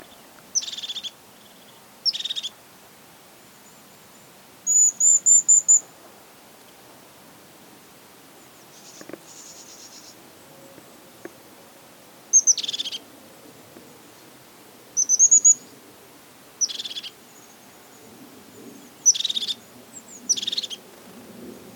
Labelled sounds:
European Crested Tit (Lophophanes cristatus)
- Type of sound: call
- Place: De Zoom - Kalmthoutse Heide (near Kalmthout), Antwerpen, Vlaanderen, Belgium
- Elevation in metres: 30
- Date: 2019-07-11 00:00